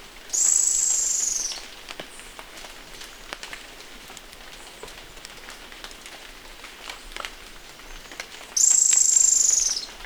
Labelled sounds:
Spotted Barbtail (Premnoplex brunnescens)
- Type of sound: song